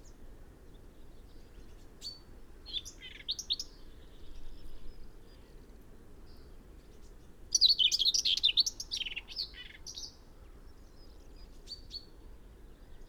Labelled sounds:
Common Whitethroat (Curruca communis)
- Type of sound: song
- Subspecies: communis
- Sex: male
- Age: adult
- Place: Ryedale District (near West Lutton), North Yorkshire, England, United Kingdom
- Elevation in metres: 90
- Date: 2022-05-11 06:22